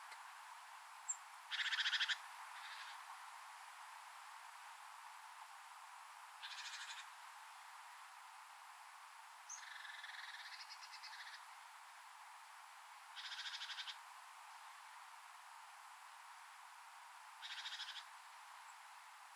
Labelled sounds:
Great Tit (Parus major)